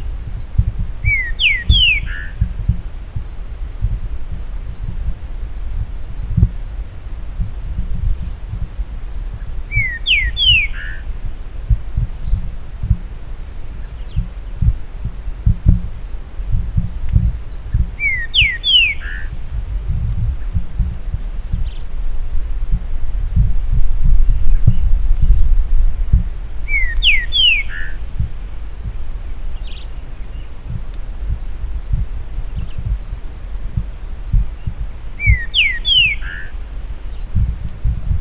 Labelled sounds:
Green-winged Saltator (Saltator similis)